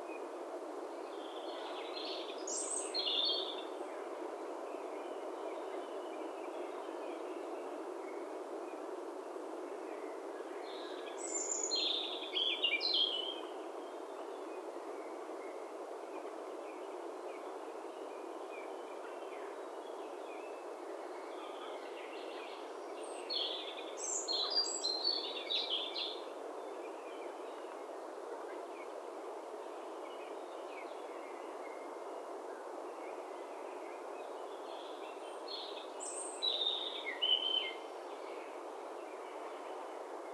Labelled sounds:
European Robin (Erithacus rubecula)
- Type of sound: song